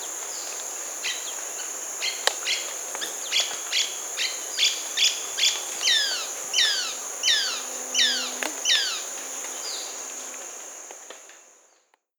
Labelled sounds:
Ochre-bellied Flycatcher (Mionectes oleagineus)
- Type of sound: song
- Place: Reserva Natural La Isla Escondida, Orito, Putumayo, Colombia
- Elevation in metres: 850
- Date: 2019-01-04 08:30